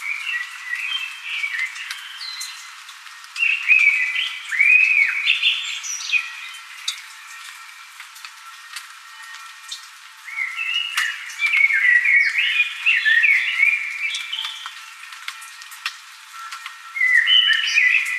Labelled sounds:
Common Blackbird (Turdus merula)
- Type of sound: song